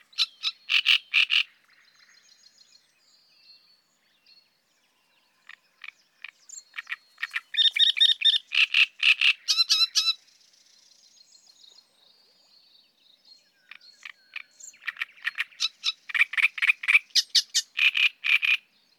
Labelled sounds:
Great Reed Warbler (Acrocephalus arundinaceus)
- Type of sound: song